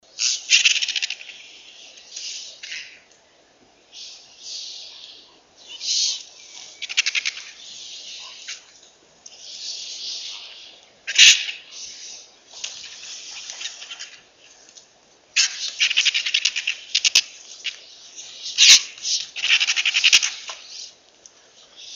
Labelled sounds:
White-backed Vulture (Gyps africanus)
- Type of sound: call
- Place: South Luangwa National Park Lodge, Zambia
- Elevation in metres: 510
- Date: 2005-07-01 09:30
- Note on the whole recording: Vultures feeding on hippo carcass